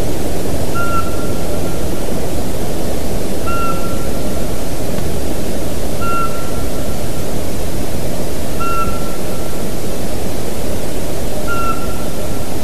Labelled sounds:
Eurasian Pygmy Owl (Glaucidium passerinum)